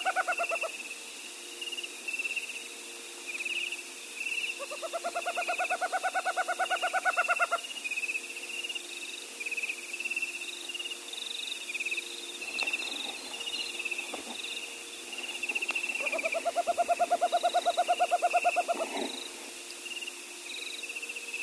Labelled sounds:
Koepcke's Screech Owl (Megascops koepckeae)
- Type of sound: song